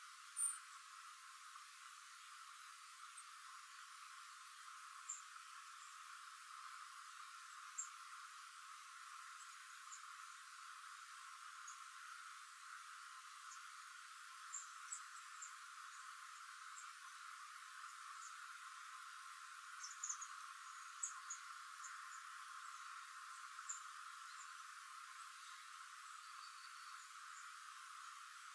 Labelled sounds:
Long-tailed Tit (Aegithalos caudatus)
- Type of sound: call